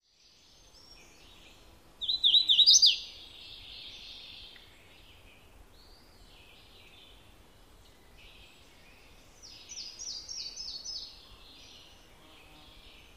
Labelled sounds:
Hooded Warbler (Setophaga citrina)
- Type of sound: song
- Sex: male
- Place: Bankhead National Forest, NW Road, Lawrence County, Alabama, United States
- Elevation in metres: 260
- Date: 2019-04-28 12:30
- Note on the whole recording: Recording unmodified. Male singing from thick understory of mixed woodland near road. Bird was about 30 feet from recordist